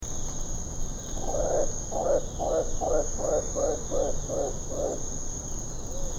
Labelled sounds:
Micronesian Imperial Pigeon (Ducula oceanica)
- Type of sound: call
- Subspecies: monacha
- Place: Ngarmeduu Bay Conservation Area, Koror, Palau
- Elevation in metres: 10
- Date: 1993-07-14 07:30